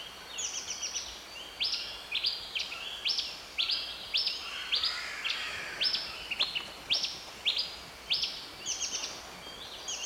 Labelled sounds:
Dusky Myzomela (Myzomela obscura)
- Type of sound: song